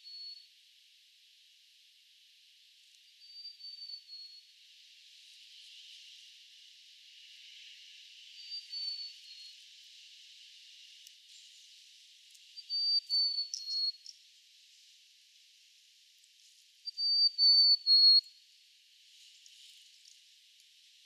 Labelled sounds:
Mountain Chickadee (Poecile gambeli)